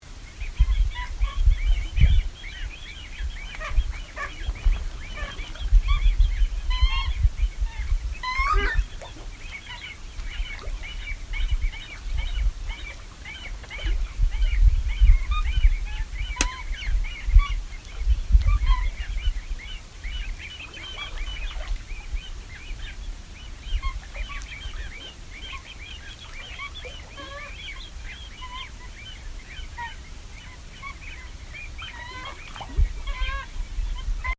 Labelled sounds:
Hooded Grebe (Podiceps gallardoi)
- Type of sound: begging call, call
- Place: Laguna LA4, Meseta Buenos Aires, Santa Cruz, Argentina
- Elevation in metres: 1400
- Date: 2017-02-19 09:00